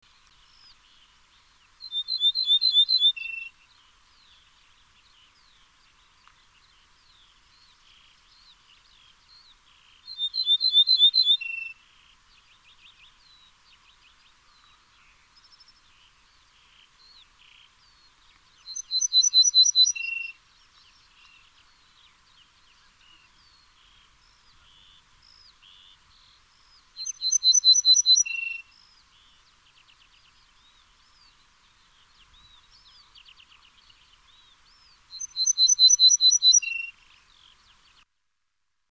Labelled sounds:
Ortolan Bunting (Emberiza hortulana)
- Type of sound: Song
- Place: Boda, Almnäs, Hjo, Västergötland, Sweden
- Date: 2001-06-15